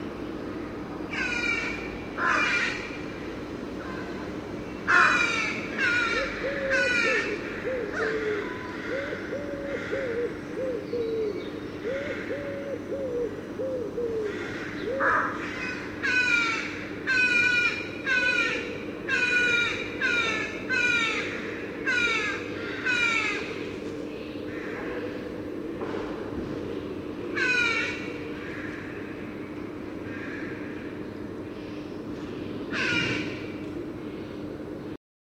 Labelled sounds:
Rook (Corvus frugilegus)